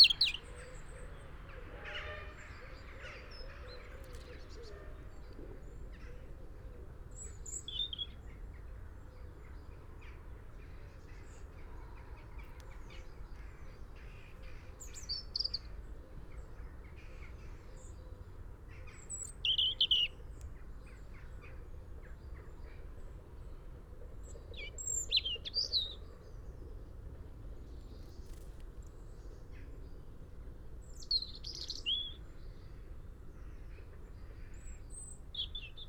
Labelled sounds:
European Robin (Erithacus rubecula)
- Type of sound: song